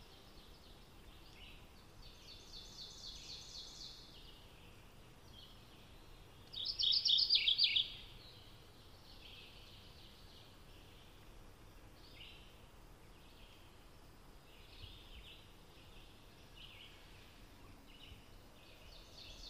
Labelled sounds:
Mourning Warbler (Geothlypis philadelphia)
- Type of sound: song